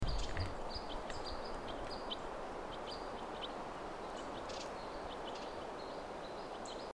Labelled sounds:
Red Crossbill (Loxia curvirostra)
- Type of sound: flight call
- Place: Crest Trail, Chiricahua Mountains, United States
- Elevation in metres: 2600
- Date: 2008-09-27 08:53
- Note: ID as "Type 6" courtesy of Craig Benkman